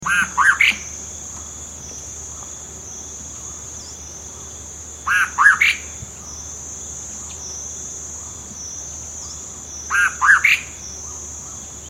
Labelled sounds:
White-browed Scimitar Babbler (Pomatorhinus schisticeps)
- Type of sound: call
- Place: Tambon Tha Sala, Amphoe Phu Ruea, Chang Wat Loei, Thailand
- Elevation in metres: 1500
- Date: 2017-02-07 09:30